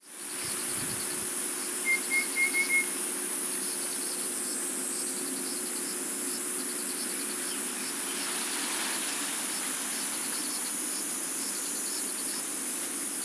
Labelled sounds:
Rufous-capped Babbler (Cyanoderma ruficeps)
- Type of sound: song
- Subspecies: praecognitum
- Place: Taiwan, Tainan City
- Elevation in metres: 70
- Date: 2019-06-07 09:06